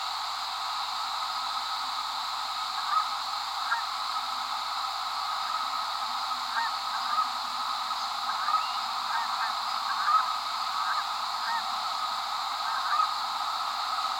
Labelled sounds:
Snow Goose (Anser caerulescens)
- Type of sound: flight call
- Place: Hazen St. 2 WB (near Norwich), Windsor County, Vermont, United States
- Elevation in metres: 170
- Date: 2022-09-24 21:30